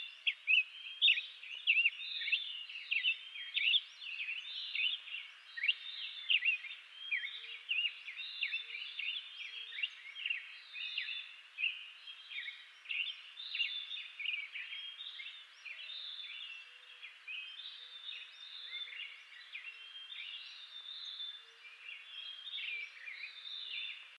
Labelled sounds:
Hepatic Tanager (Piranga hepatica)
- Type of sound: song